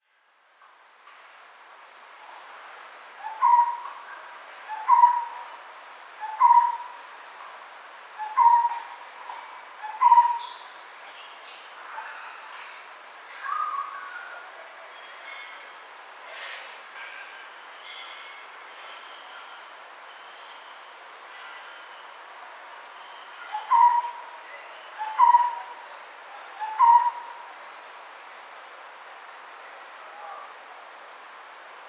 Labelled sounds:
Lineated Barbet (Psilopogon lineatus)
- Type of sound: call
- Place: BirdLife International (Asia) Office, Singapore
- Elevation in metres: 20
- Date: 2021-08-16 18:30